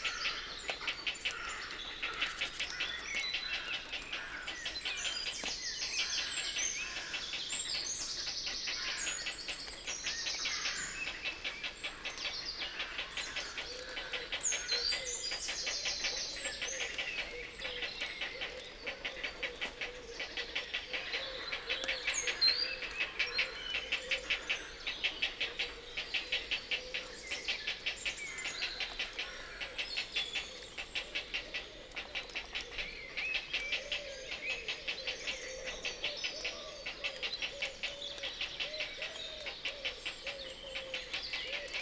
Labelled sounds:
Grey Heron (Ardea cinerea)